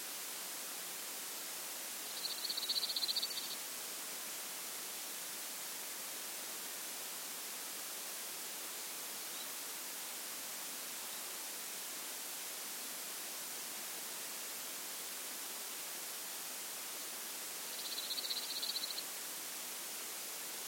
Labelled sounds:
Cirl Bunting (Emberiza cirlus)
- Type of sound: song